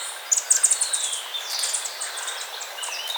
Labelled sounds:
Beryl-spangled Tanager (Tangara nigroviridis)
- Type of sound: flight call
- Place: Ibague, Tolima, Corregimiento de Juntas, Reserva Forestal El Palmar, Colombia
- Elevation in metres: 2600
- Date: 2020-08-23 08:00